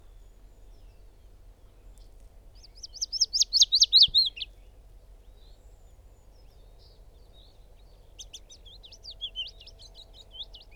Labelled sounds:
Willow Warbler (Phylloscopus trochilus)
- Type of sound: call, song
- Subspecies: trochilus
- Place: Ryedale District, (near West Lutton), North Yorkshire, England, United Kingdom
- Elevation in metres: 100
- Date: 2021-04-30 08:25